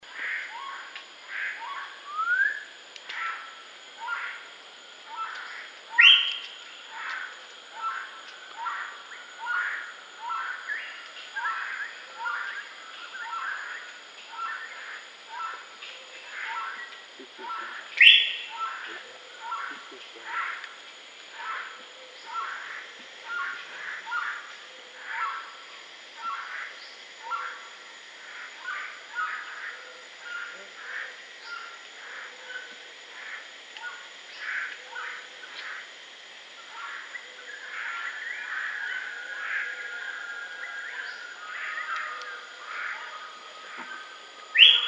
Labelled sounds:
Southern Variable Pitohui (Pitohui uropygialis)
- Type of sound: song
- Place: Kiunga Km17 on road to Tabubil, Papua New Guinea
- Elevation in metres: 70
- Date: 2007-06-23 16:06